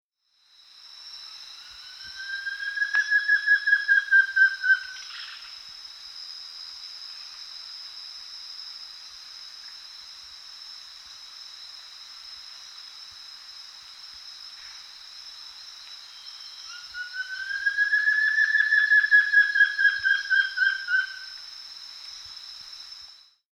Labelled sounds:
Buff-throated Woodcreeper (Xiphorhynchus guttatus)
- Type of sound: song
- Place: Allpahuayo - Mishana Reserve, Loreto, Peru
- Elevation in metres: 120
- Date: 2010-07-19 17:00